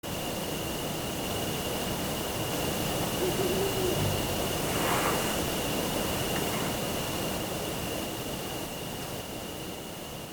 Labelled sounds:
Brown Wood Owl (Strix leptogrammica)
- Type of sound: song
- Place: Putao, Kachin, Myanmar
- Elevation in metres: 950
- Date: 2014-11-29 22:30